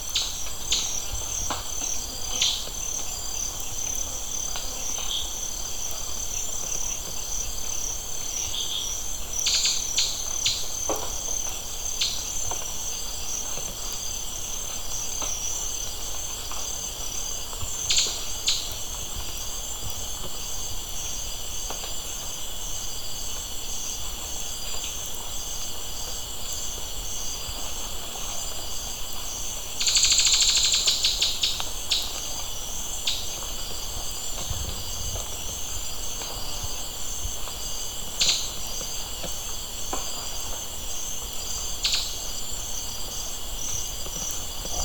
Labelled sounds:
Fiery Topaz (Topaza pyra)
- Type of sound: song